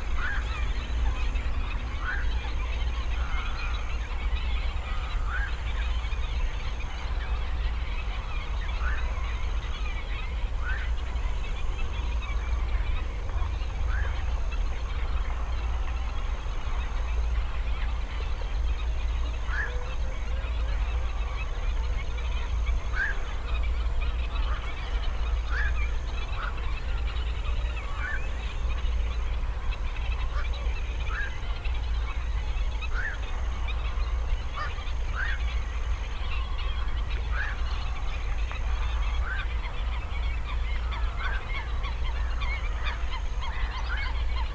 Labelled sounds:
Black-crowned Night Heron (Nycticorax nycticorax)
- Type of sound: flight call